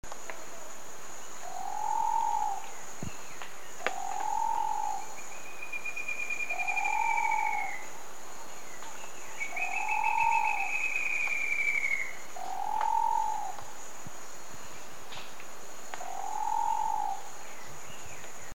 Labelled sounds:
Ruddy Pigeon (Patagioenas subvinacea)
- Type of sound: call
- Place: Pueblo Nuevo trail near highway, Narino, Colombia
- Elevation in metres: 200
- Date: 1997-10-16 00:00